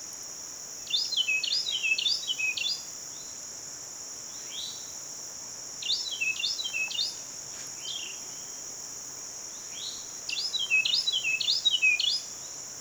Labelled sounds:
Carolina Wren (Thryothorus ludovicianus)
- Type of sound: song
- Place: Marshall Township (near Wexford), Allegheny County, Pennsylvania, United States
- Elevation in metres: 360
- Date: 2011-08-07 07:30
- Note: Not modified. State Game Land No 203 in Wexford, but no exact coordinates. Deciduous forest